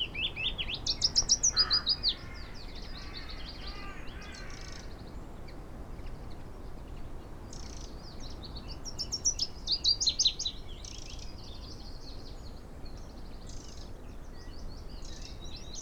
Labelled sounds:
Willow Warbler (Phylloscopus trochilus)
- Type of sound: song